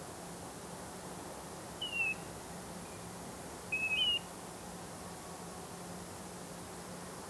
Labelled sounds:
European Golden Plover (Pluvialis apricaria)
- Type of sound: nocturnal flight call
- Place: Amersfoort, Amersfoort, Utrecht, Netherlands
- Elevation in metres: 30
- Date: 2022-02-09 00:50